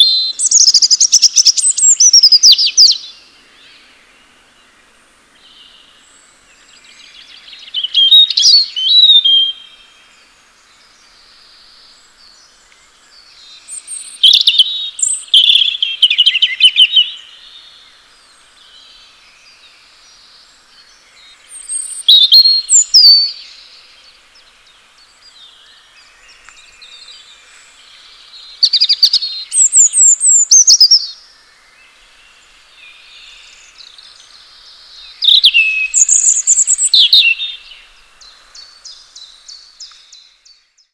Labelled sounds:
European Robin (Erithacus rubecula)
- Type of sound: song